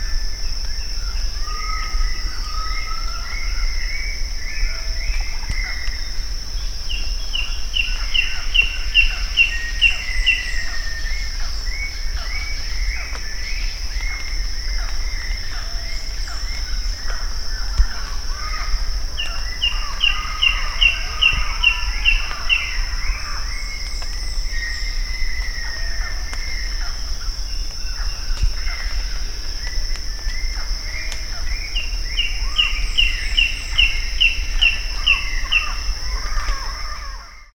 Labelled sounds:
Bamboo Antshrike (Cymbilaimus sanctaemariae)
- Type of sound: song